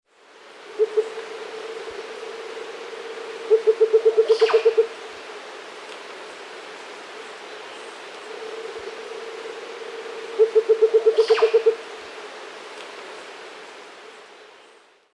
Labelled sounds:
Andean Motmot (Momotus aequatorialis)
- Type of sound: song
- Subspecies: aequatorialis
- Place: Napo: 'Cabañas San Isidro', 1-2 km SW Cosanga, Ecuador
- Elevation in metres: 2000
- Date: 1997-03-06